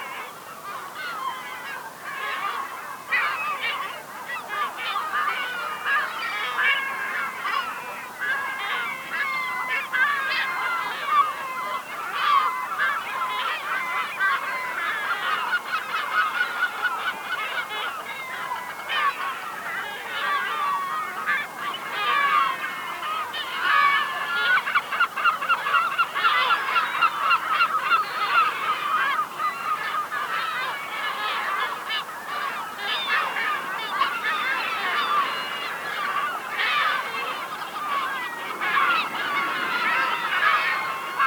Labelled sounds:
Kelp Gull (Larus dominicanus)